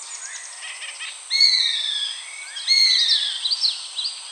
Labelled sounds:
Grey Hawk (Buteo plagiatus)
- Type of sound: call
- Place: Tubac, Santa Cruz County, Arizona, United States
- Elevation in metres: 950
- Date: 2020-07-11 07:22